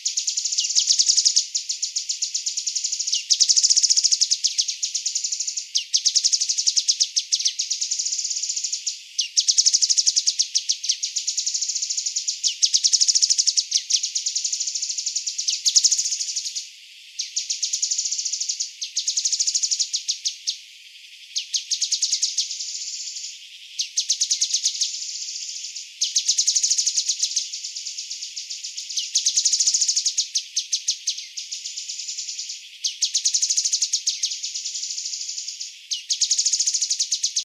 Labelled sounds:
Grey-headed Canary-flycatcher (Culicicapa ceylonensis)
- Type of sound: song